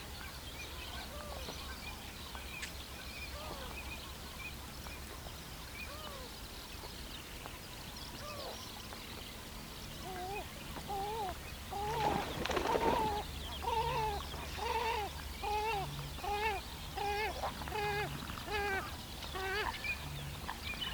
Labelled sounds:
Eurasian Teal (Anas crecca)